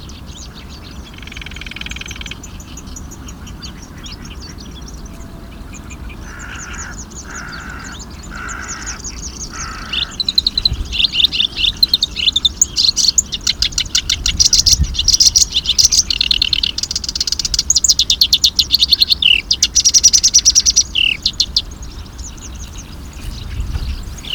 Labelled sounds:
Black-browed Reed Warbler (Acrocephalus bistrigiceps)
- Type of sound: song